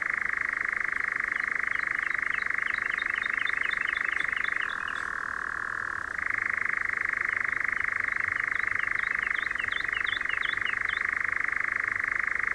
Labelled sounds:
European Nightjar (Caprimulgus europaeus)
- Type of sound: song